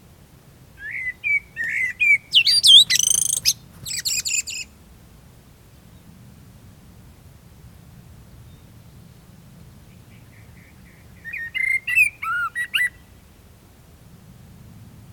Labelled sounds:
Common Blackbird (Turdus merula)
- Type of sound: song